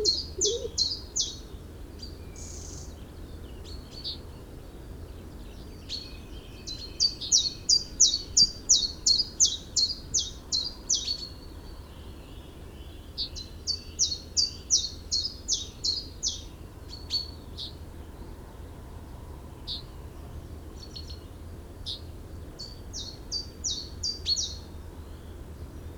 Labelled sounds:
Common Chiffchaff (Phylloscopus collybita)
- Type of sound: song